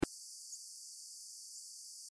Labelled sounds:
Chipping Sparrow (Spizella passerina)
- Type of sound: flight call, nocturnal flight call
- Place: United States Caroline New York Nocturnal Flight Call Recording Station, United States
- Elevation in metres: 420
- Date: 2013-04-23 00:00
- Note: Nocturnal Flight Call station, recording from midnight until 5 AM. This is a recording of 2 separate Chipping Sparrows